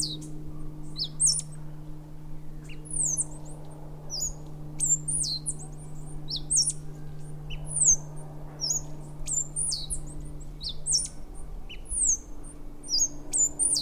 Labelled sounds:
Grey-browed Brushfinch (Arremon assimilis)